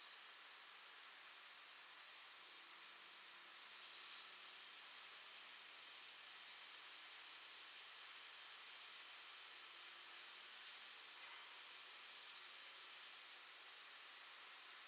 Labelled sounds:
Rock Bunting (Emberiza cia)
- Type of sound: nocturnal flight call
- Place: Plaça Vila VNG - Catalunya, Spain
- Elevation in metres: 20
- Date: 2021-11-14 07:02